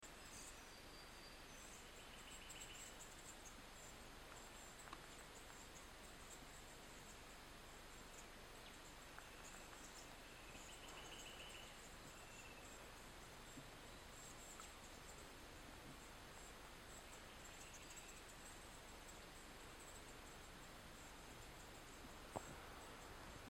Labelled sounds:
Striated Thornbill (Acanthiza lineata)
- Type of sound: call
- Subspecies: lineata
- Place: Bunyip State Park, Victoria, Australia
- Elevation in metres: 140
- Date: 2016-11-27 10:30
- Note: Several birds calling while feeding in trees